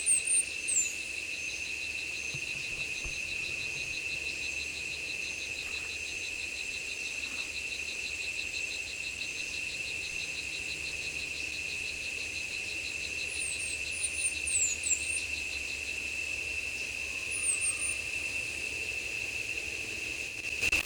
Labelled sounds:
Band-tailed Barbthroat (Threnetes ruckeri)
- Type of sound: song